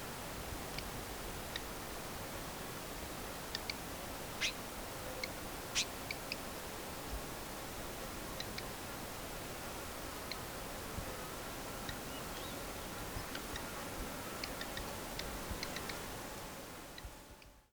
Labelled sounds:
Black Redstart (Phoenicurus ochruros)
- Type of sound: call